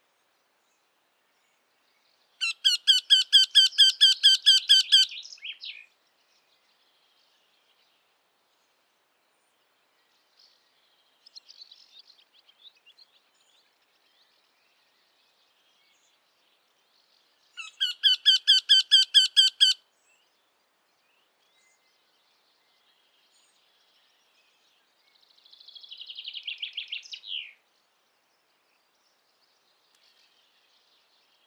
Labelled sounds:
Eurasian Wryneck (Jynx torquilla)
- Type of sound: song